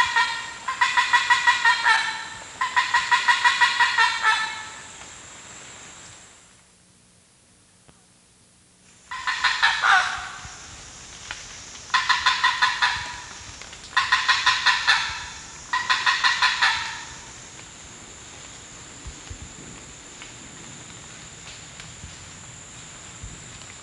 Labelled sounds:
Red-throated Caracara (Ibycter americanus)
- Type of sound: call